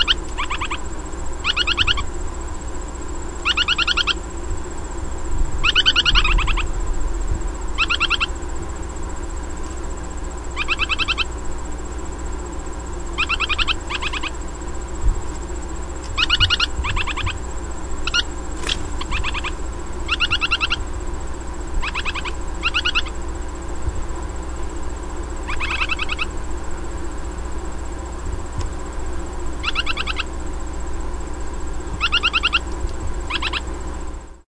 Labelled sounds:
Cinereous-breasted Spinetail (Synallaxis hypospodia)
- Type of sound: Call